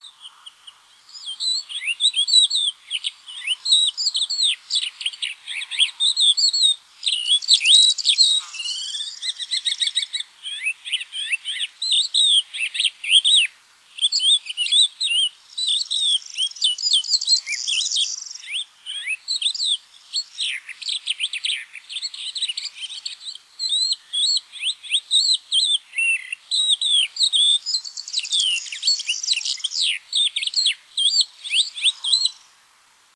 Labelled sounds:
Crested Lark (Galerida cristata)
- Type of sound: song flight
- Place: Montiano, Grosseto, Italy
- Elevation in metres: 180
- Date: 2007-03-16 17:30